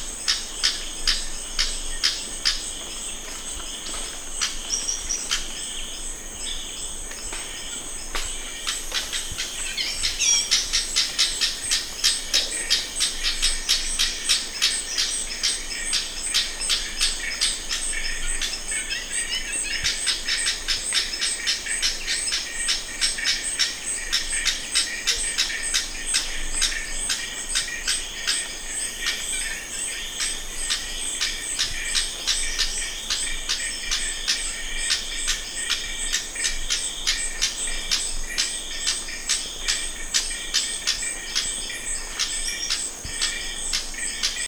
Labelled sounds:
Red-crowned Ant Tanager (Habia rubica)
- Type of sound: chamado